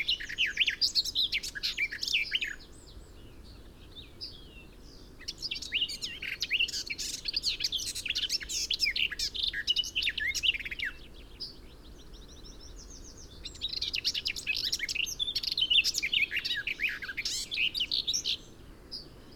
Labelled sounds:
Garden Warbler (Sylvia borin)
- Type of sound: song